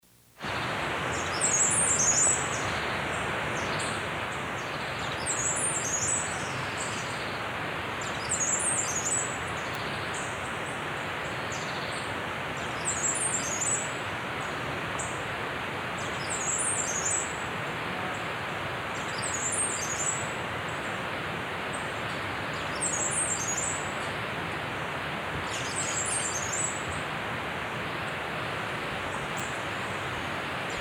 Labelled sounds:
Mountain Wren (Troglodytes solstitialis)
- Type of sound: song
- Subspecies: solstitialis
- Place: Napo: 3 km below Oyacachi, Ecuador
- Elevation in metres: 3150
- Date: 1997-04-01